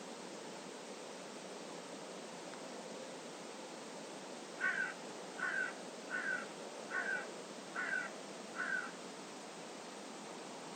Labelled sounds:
Carrion Crow (Corvus corone)
- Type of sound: call